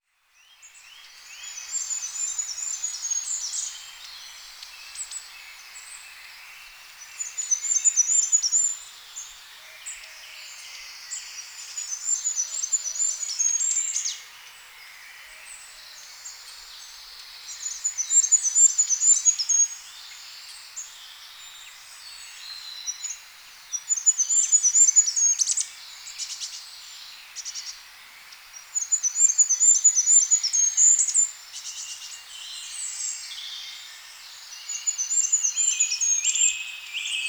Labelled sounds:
Goldcrest (Regulus regulus)
- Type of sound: song
- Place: Northaw, Herts, United Kingdom
- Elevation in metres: 120
- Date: 2024-03-18 07:19